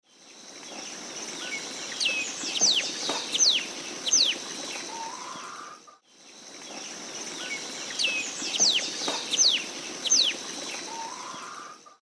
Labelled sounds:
Scrub Blackbird (Dives warczewiczi)
- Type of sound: song
- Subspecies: warczewiczi
- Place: Palanda, Zamora Chinchipe, Ecuador
- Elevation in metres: 1400
- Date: 2016-02-22 08:00